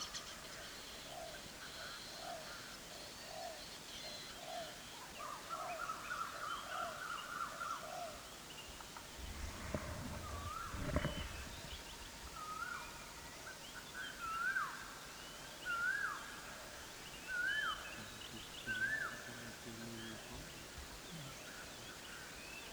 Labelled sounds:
Asian Koel (Eudynamys scolopaceus)